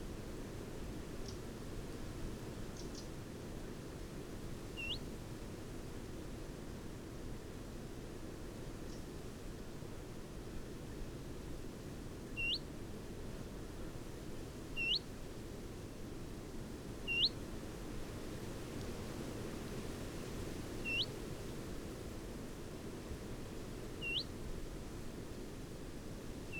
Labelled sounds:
Willow Warbler (Phylloscopus trochilus)
- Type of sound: call